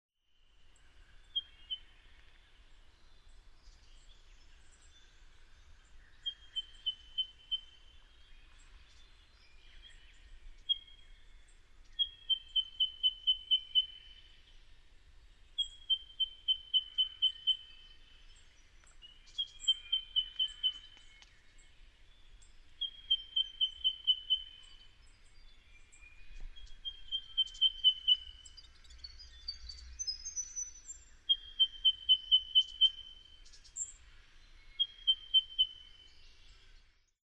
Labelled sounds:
Eastern Yellow Robin (Eopsaltria australis)
- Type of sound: song
- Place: Dandenong Ranges National Park, Victoria, Australia
- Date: 2023-10-11 07:00